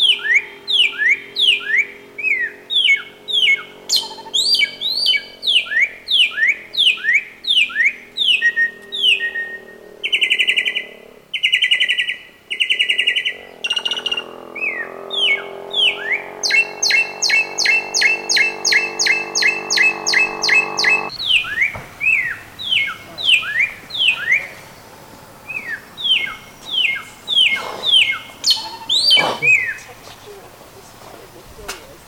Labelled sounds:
Bare-throated Whistler (Pachycephala nudigula)
- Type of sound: song